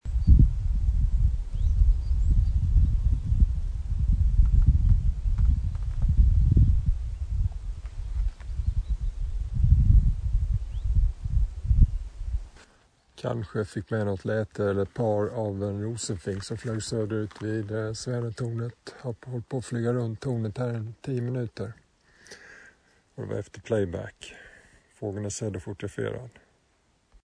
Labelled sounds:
Common Rosefinch (Carpodacus erythrinus)
- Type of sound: flight call
- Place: Svänö, Store Mosse National Park, Sweden
- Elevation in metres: 170
- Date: 2021-08-08 08:00
- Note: The call can be heard after 1,5 and 10,5 seconds as the bird was flying away. Just a record recording as it is very rare at this location with this being only the second record for Store Mosse Nationalpark